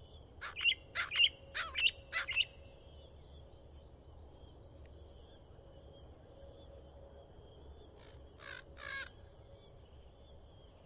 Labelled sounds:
Red-lored Amazon (Amazona autumnalis)
- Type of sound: song